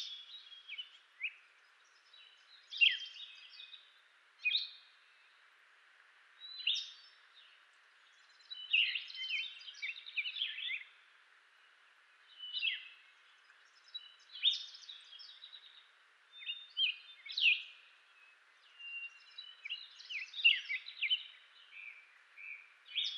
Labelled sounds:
Plumbeous Vireo (Vireo plumbeus)
- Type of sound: song